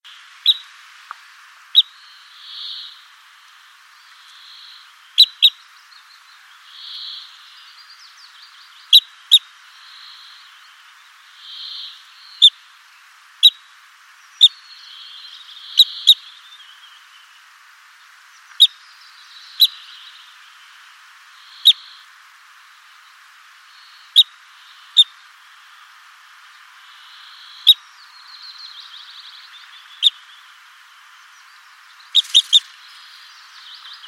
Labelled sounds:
Parrot Crossbill (Loxia pytyopsittacus)
- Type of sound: call, flight call
- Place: Balsfjord kommune, Troms, Norway
- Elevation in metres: 20
- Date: 2006-06-04 05:00